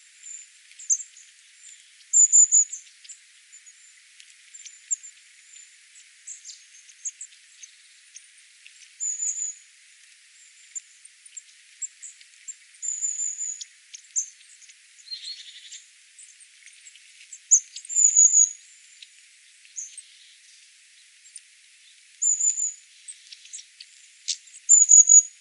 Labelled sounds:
Long-tailed Tit (Aegithalos caudatus)
- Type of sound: call